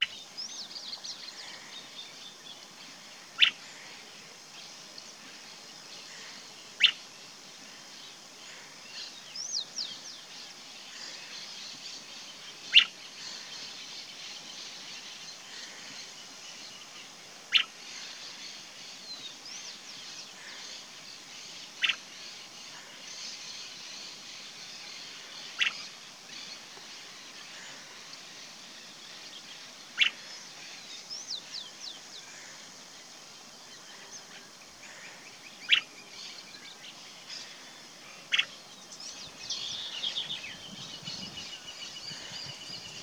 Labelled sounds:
Olivaceous Elaenia (Elaenia mesoleuca)
- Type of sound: call
- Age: adult
- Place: La Lorencita, Uruguay
- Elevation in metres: 00
- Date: 2021-12-14 11:30